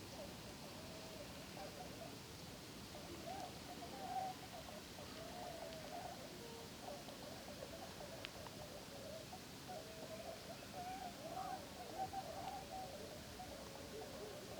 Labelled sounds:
Tundra Swan (Cygnus columbianus)
- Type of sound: song